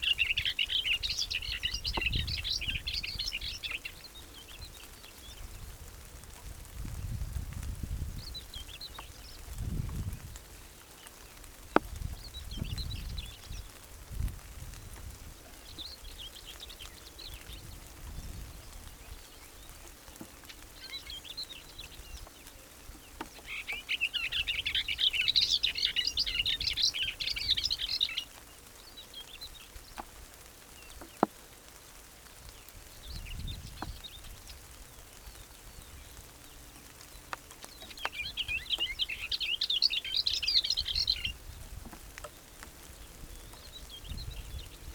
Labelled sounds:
Booted Warbler (Iduna caligata)
- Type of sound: song